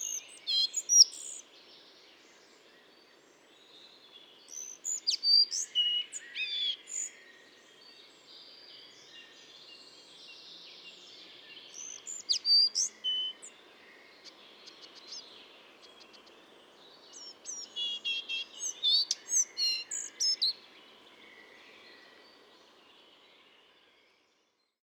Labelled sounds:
Collared Flycatcher (Ficedula albicollis)
- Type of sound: song